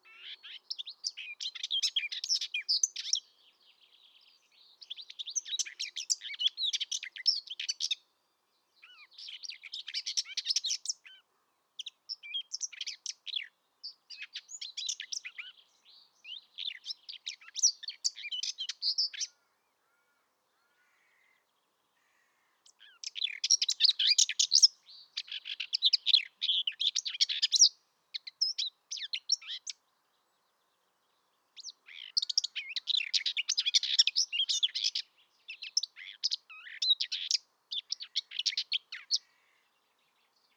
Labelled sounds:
Common Whitethroat (Curruca communis)
- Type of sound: song